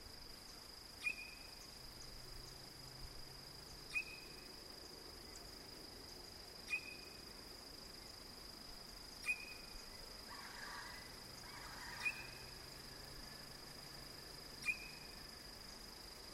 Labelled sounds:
Cuban Blackbird (Ptiloxena atroviolacea)
- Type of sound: call
- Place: c.10km SE of Najasa, Camaguey, Cuba
- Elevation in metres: 95
- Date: 2010-12-09 08:14
- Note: call from bird perched high on palm